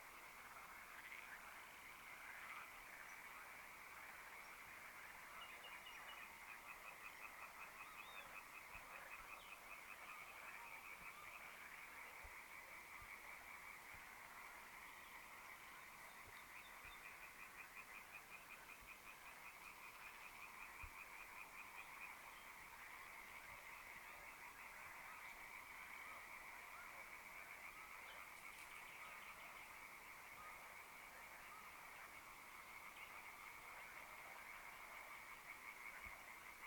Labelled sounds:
Baillon's Crake (Zapornia pusilla)
- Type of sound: song
- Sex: male
- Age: adult
- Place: Arrondissement d'Abbeville (near Port-le-Grand), Somme, Hauts-de-France, France
- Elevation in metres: 0
- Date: 2021-05-12 00:33
- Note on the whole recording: Reponse to playback only